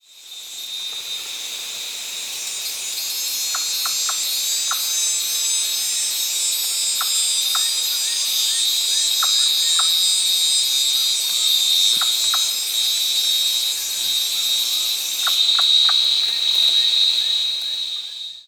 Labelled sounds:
Green-backed Trogon (Trogon viridis)
- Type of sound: call
- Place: Roura, Montagne des Chevaux, French Guiana
- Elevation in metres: 110
- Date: 2020-03-21 10:00